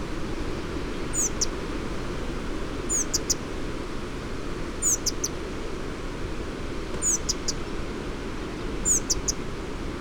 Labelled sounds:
Spotted Flycatcher (Muscicapa striata)
- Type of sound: song